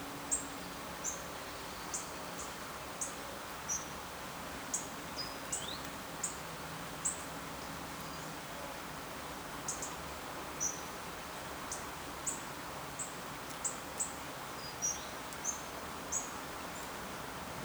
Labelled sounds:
Hawfinch (Coccothraustes coccothraustes)
- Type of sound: call
- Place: Aichtal, Stuttgart, Baden-Württemberg, Germany
- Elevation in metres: 380
- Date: 2024-02-19 07:50